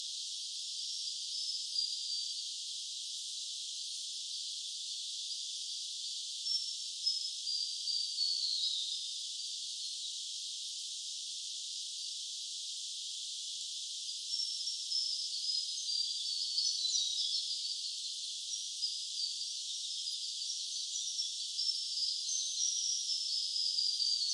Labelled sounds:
Olive Sunbird (Cyanomitra olivacea)
- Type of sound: song
- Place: Mafuta_camp_site_forest_edge_near_Mafuta_village_South_Ukingu_(aka_Nguru)_Tanzania, Tanzania
- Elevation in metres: 603
- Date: 2021-08-15 7:18